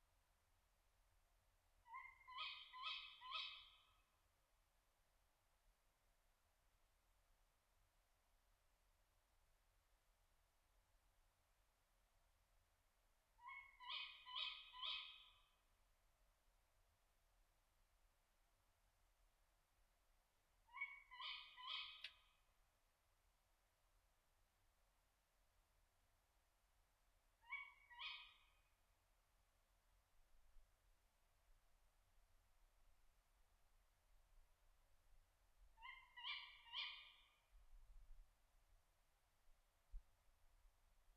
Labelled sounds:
Tawny Owl (Strix aluco)
- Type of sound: call